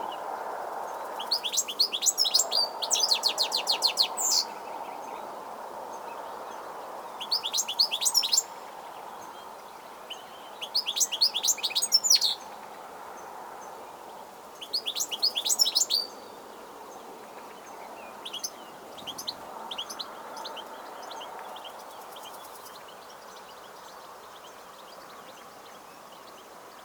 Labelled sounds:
European Goldfinch (Carduelis carduelis)
- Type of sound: song